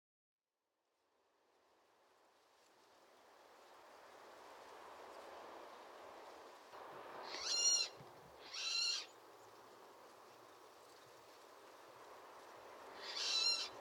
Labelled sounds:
Water Rail (Rallus aquaticus)
- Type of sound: call
- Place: Tacumshane, Wexford, County Wexford, Ireland
- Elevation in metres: 0
- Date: 2022-09-17 18:00